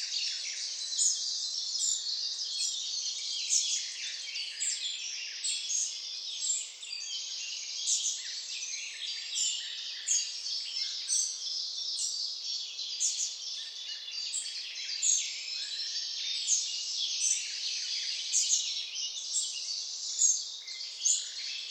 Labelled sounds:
Spotted Flycatcher (Muscicapa striata)
- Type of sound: song